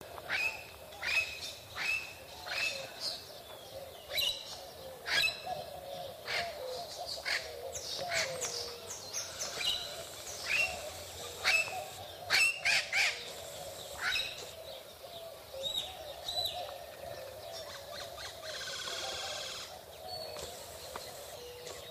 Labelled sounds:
Lilac-crowned Amazon (Amazona finschi)
- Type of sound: call
- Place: Delicias, Delicias Municipality, Chihuahua, Mexico
- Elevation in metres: 1200
- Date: 2012-05-13 08:30
- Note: Possible a scape, however, multiple sights and reports and more than one individual make believe about a bigger group living in the zone